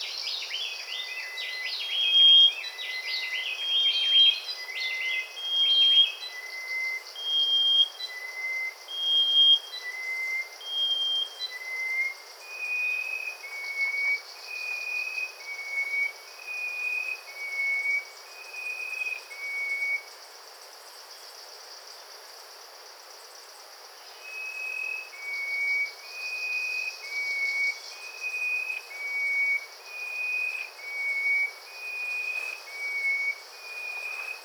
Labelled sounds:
Chestnut-breasted Wren (Cyphorhinus thoracicus)
- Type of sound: song